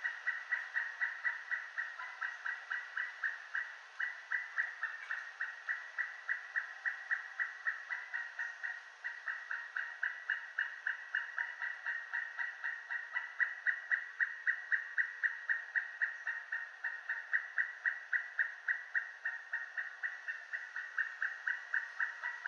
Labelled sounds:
Pileated Woodpecker (Dryocopus pileatus)
- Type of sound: call